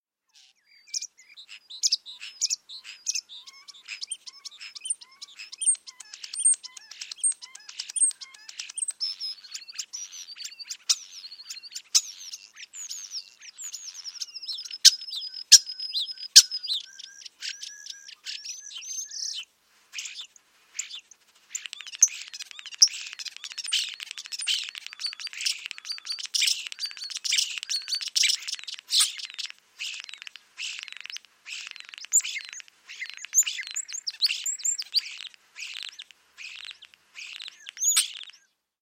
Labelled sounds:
Common Starling (Sturnus vulgaris)
- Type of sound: song
- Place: Håa, Levanger, Nord-Trøndelag, Norway
- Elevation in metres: 10
- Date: 2018-05-02 15:00